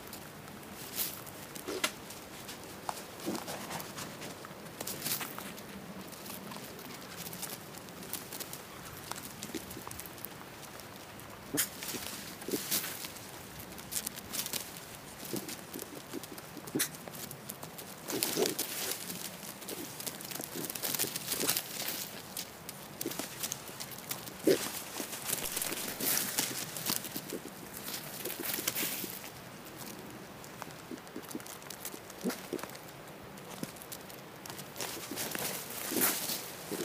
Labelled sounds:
Black Vulture (Coragyps atratus)
- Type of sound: call